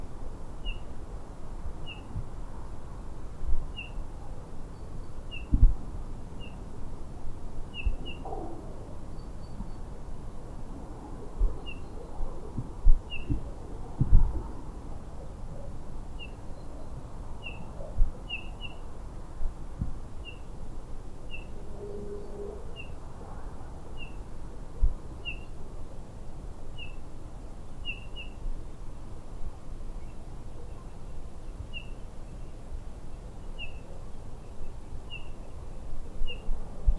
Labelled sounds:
Eurasian Bullfinch (Pyrrhula pyrrhula)
- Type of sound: call
- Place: Hapert, Bladel, Noord-Brabant, Netherlands
- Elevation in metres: 30
- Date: 2017-01-21 09:55